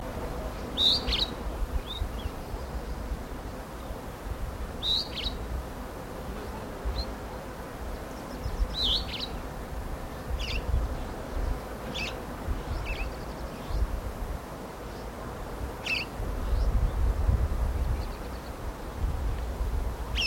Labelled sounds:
Streaked Rosefinch (Carpodacus rubicilloides)
- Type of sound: call
- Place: 1 hour from Lhasa, China
- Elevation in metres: 1
- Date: 2005-06-24
- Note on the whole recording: Previously published on AVoCet as AV4928. Certainty: slightly less than 100%. ID determined by: seen; narration indicated C. rubicilla but earlier C. rubicilloides, and matches P. Holt recording of rubicilloides. GPS: rough estimate from Google Earth. Habitat: on a very scrubby steep slope